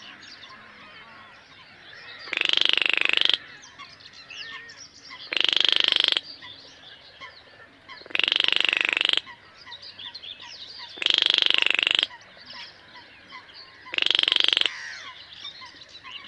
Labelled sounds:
Baillon's Crake (Zapornia pusilla)
- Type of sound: song